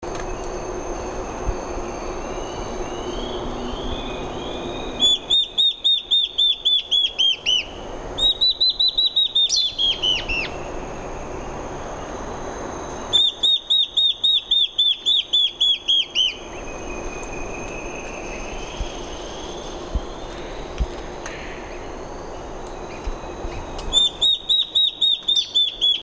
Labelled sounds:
Black-faced Antbird (Myrmoborus myotherinus)
- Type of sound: song
- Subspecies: ochrolaemus
- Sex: male
- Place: Parauapebas, Para, Brazil
- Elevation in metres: 440
- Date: 2011-08-27 10:30